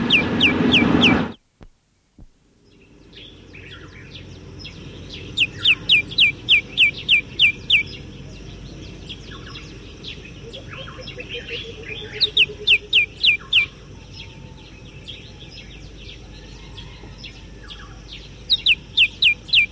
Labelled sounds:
Splendid Sunbird (Cinnyris coccinigastrus)
- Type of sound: song